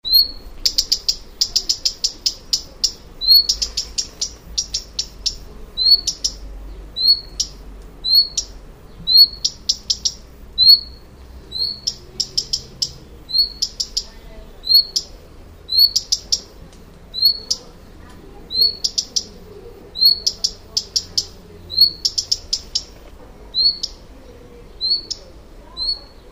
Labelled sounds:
Common Redstart (Phoenicurus phoenicurus)
- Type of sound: alarm call
- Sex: female
- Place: Bocchigliero, Cosenza, Calabria, Italy
- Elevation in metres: 900
- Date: 2015-07-03 17:30